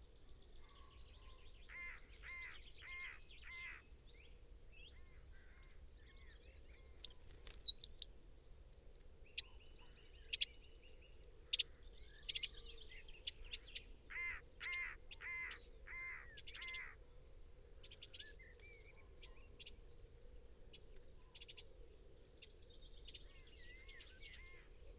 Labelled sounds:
Eurasian Wren (Troglodytes troglodytes)